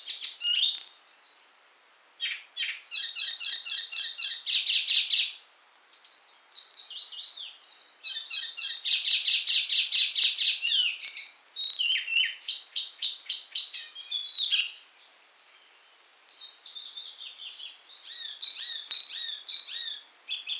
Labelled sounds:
Icterine Warbler (Hippolais icterina)